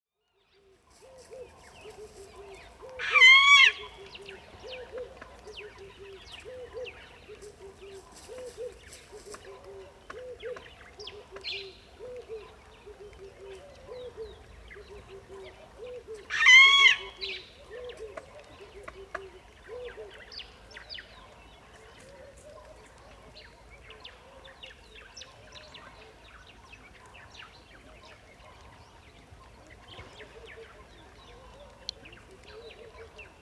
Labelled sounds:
Golden-tailed Woodpecker (Campethera abingoni)
- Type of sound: call
- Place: Northern Tuli Game Reserve, Botswana
- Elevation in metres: 550
- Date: 2023-09-09 07:00